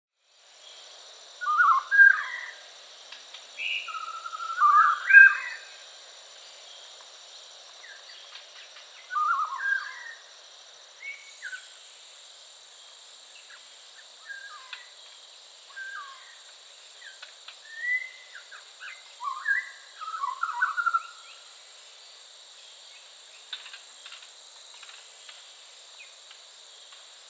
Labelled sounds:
White-crowned Shama (Copsychus stricklandii)
- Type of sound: song
- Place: Kawag Danum, Sabah, Borneo, Malaysia
- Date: 2017-02-14 16:30